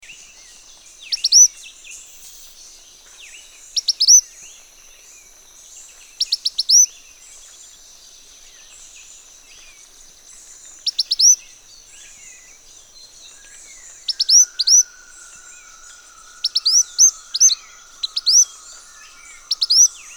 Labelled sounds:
Northern Tufted Flycatcher (Mitrephanes phaeocercus)
- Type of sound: song
- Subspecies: berlepschi
- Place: La Union Road, 6.5 km NW of Alto Tambo, Esmeraldas, Ecuador
- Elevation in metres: 680
- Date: 2011-07-31 06:30